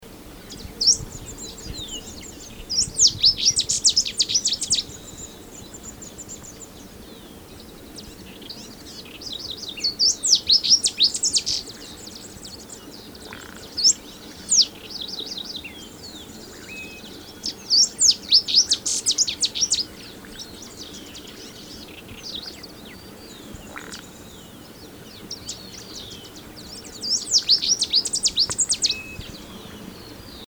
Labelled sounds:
Chestnut-throated Seedeater (Sporophila telasco)
- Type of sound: song
- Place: Valle del rio Lluta, XV Region, Chile
- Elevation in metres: 160
- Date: 2015-09-29 09:00